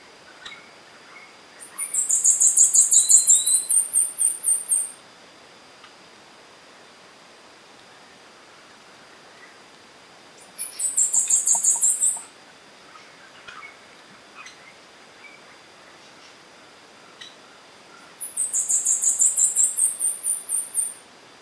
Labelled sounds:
Grey-headed Tanager (Eucometis penicillata)
- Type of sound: alarm call
- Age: adult
- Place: Santa Rita do Novo Destino, Goiás, Chácara Jayrson, Brazil
- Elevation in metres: 500
- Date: 2020-06-23 7:24